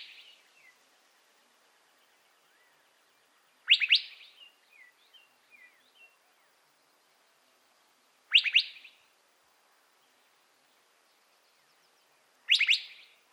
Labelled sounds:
Curve-billed Thrasher (Toxostoma curvirostre)
- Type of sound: call